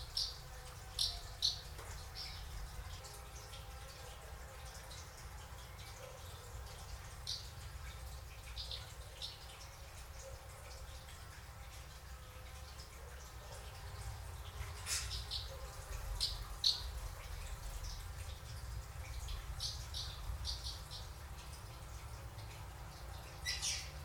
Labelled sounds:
Eurasian Crag Martin (Ptyonoprogne rupestris)